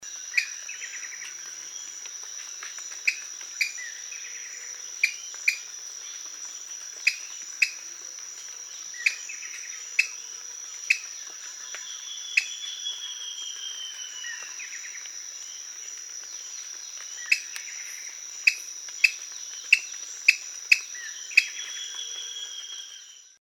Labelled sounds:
Snethlage's Tody-Tyrant (Hemitriccus minor)
- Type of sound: call
- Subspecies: snethlageae
- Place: Borba, Amazonas, Brazil
- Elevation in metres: 30
- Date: 2004-08-15 06:11
- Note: Secondary scrub on edge of terra firme forest. Not seen. ID not 100% certain